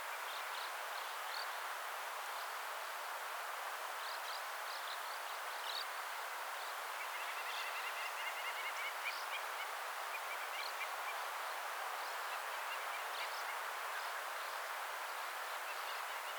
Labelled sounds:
Chilean Swallow (Tachycineta leucopyga)
- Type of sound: call